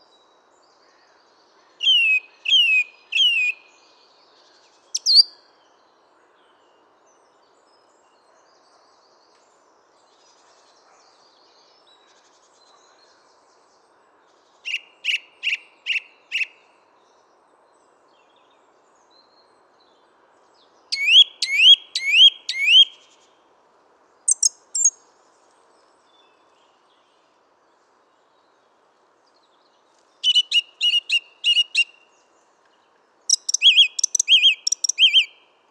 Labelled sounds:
Song Thrush (Turdus philomelos)
- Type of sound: song